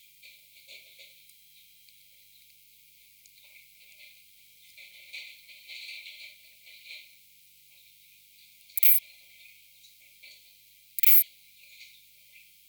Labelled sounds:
Cyprian Plump Bush-cricket (Isophya mavromoustakisi)
- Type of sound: calling song